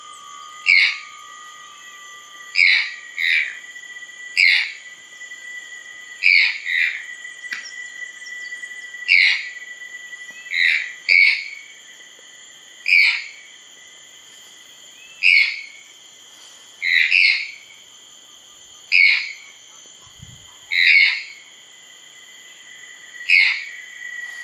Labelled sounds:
Channel-billed Toucan (Ramphastos vitellinus)
- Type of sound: song
- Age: adult
- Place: Reserva Natural da Vale - Linhares, Espirito Santo, Brazil
- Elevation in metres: 70
- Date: 2019-10-17 17:48